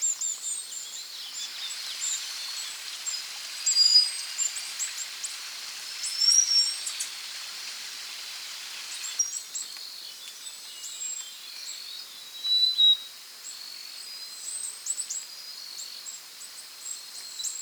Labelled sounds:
Mindanao White-eye (Heleia goodfellowi)
- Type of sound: call